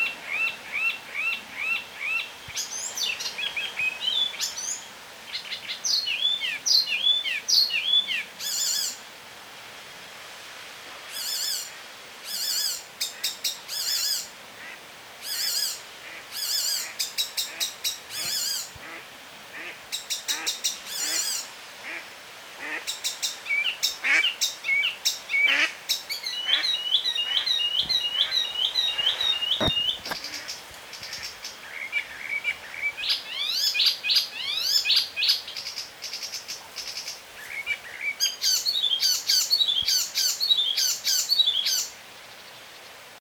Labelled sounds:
Icterine Warbler (Hippolais icterina)
- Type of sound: song